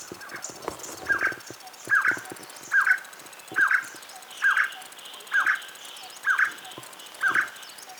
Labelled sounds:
Red Spurfowl (Galloperdix spadicea)
- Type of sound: call
- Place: Chikballapur, Karnataka, India
- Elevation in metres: 1100
- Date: 2017-02-18 06:30